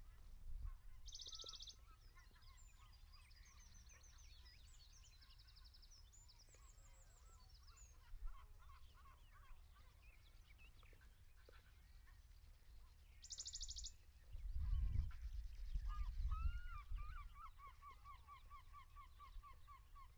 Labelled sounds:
Western Bonelli's Warbler (Phylloscopus bonelli)
- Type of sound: song